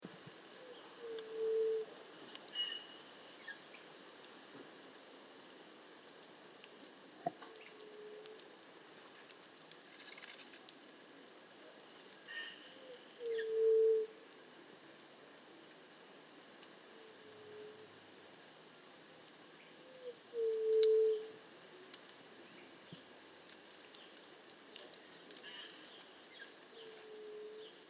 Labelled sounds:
White-tipped Dove (Leptotila verreauxi)
- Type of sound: song
- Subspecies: angelica
- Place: Copala, Concordia, Sinaloa, Mexico
- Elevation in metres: 500
- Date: 2019-04-19 15:13
- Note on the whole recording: another audible in the background; not seen